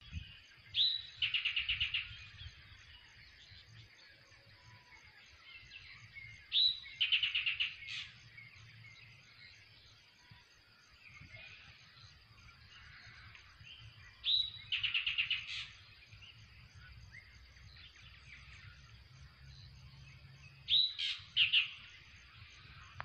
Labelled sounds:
Fork-tailed Drongo (Dicrurus adsimilis)
- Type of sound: song
- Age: adult
- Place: Mandegee farm, oloitoktok, Kenya
- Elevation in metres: 1500
- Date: 2020-12-01 18:36
- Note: bird perched on a tree at the bank of the tsavo river